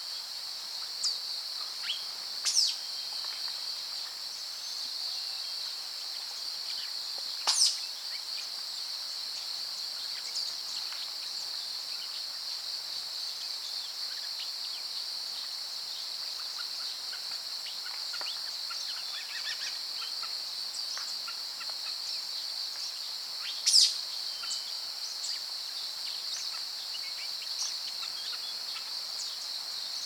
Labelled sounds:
McGregor's Cuckooshrike (Malindangia mcgregori)
- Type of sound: call